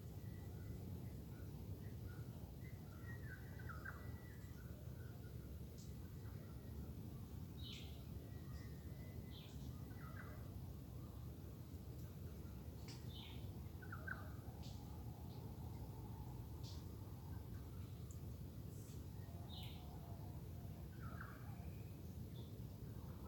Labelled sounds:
Mangrove Robin (Peneothello pulverulenta)
- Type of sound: song